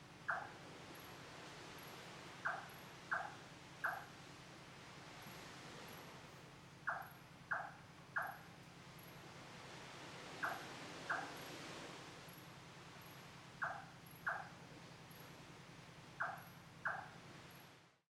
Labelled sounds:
Large-tailed Nightjar (Caprimulgus macrurus)
- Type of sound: call